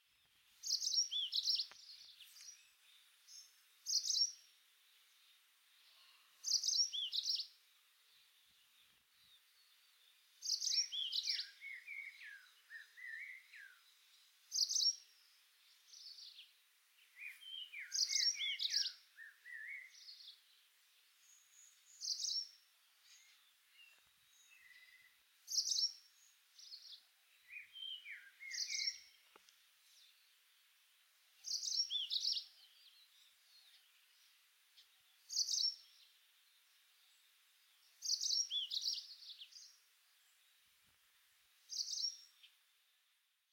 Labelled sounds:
Yellow-fronted Canary (Crithagra mozambica)
- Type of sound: call, song
- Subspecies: caniceps
- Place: Lac Rose, Rufisque, Senegal
- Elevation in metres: 2
- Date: 2015-08-09 10:00